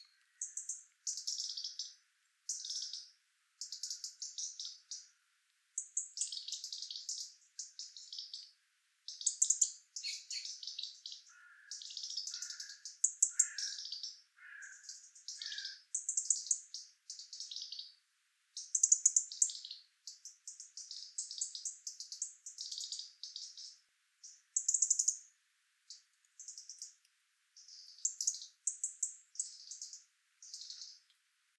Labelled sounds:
European Robin (Erithacus rubecula)
- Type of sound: call
- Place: Oder-Spree (near Spreenhagen), Brandenburg, Germany
- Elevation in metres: 40
- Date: 2022-09-25 06:32